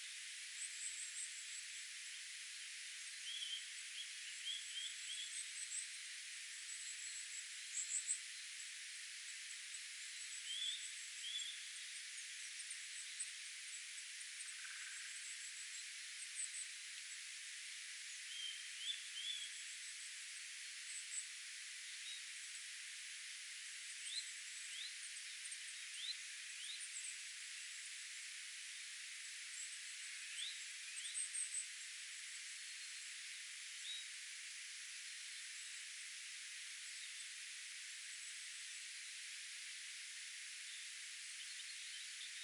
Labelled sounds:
Goldcrest (Regulus regulus)